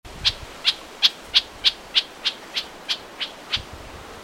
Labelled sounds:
Kauai Elepaio (Chasiempis sclateri)
- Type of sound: call
- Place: Alaka'i Swamp trail, Kaua'i, Hawaii, United States
- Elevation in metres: 1200
- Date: 2010-06-10 11:00